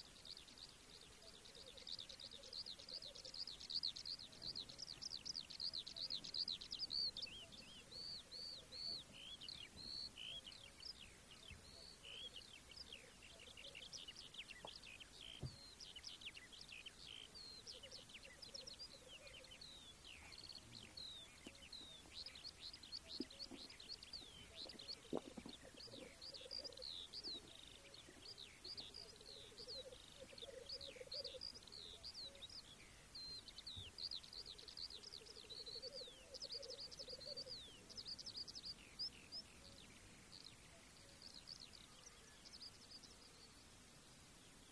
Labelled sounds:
Black Grouse (Lyrurus tetrix)
- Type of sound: song